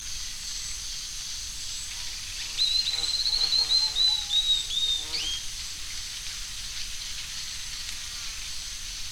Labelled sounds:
Brown Jacamar (Brachygalba lugubris)
- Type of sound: song
- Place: Carajás, Salobo area, Pará, Brazil
- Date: 2005-01-14 13:00
- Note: ID certainty 100%. (Archiv. tape 354 side A track 27 seq. A)